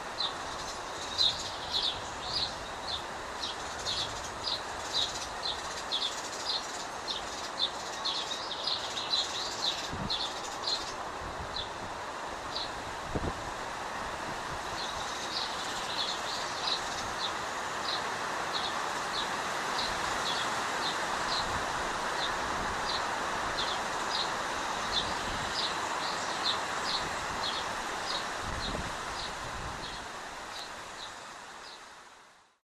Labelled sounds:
Eurasian Tree Sparrow (Passer montanus)
- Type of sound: call